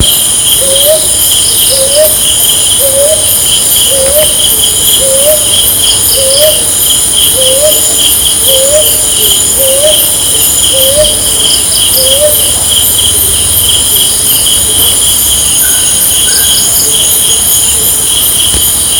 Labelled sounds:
Brown Hawk-Owl (Ninox scutulata)
- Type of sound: call
- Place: Kunnam, Mavelikara, Alappuzha, India
- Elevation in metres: 10
- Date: 2016-04-16 23:00
- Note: sound of crickets and other insects